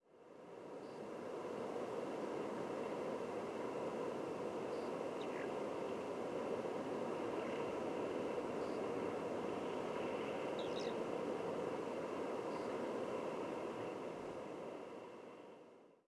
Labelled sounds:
Eurasian Skylark (Alauda arvensis)
- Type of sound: nocturnal flight call
- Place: Landsort, Nynäshamn Municipality, Stockholms län, Sweden
- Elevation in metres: 10
- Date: 2023-04-28 03:30